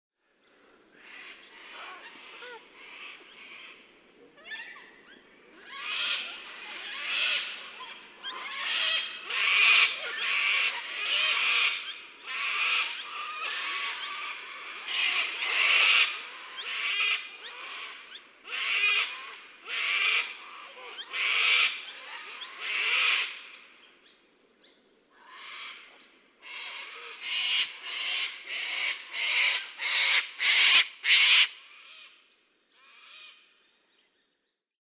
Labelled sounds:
Sulphur-crested Cockatoo (Cacatua galerita)
- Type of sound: call
- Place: Heathcote-Graytown National Park--Plantation Track Dam, Victoria, Australia
- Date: 2023-10-14 18:00